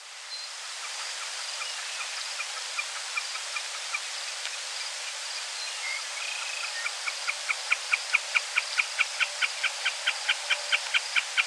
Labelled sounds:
Wilson's Snipe (Gallinago delicata)
- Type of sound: song
- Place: Sweet Grass, Toole County, Montana, United States
- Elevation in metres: 1000
- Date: 2015-05-12 15:33
- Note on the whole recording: Recording amplified. High and low pass filters